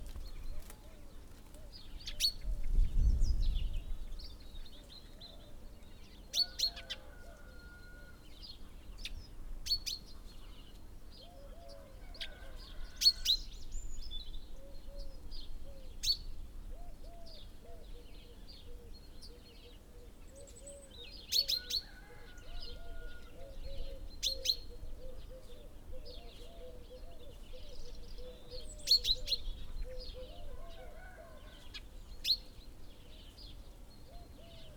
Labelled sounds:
Common Chaffinch (Fringilla coelebs)
- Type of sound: call, song
- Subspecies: coelebs
- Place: Ryedale District, (near Helperthorpe), North Yorkshire, England, United Kingdom
- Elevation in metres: 80
- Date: 2021-02-13 07:06